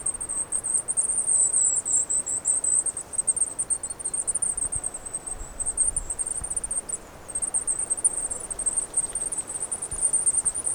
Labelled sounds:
Goldcrest (Regulus regulus)
- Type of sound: call
- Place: Hel, Powiat pucki, Pomorskie, Poland
- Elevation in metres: 0
- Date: 2020-11-04 10:00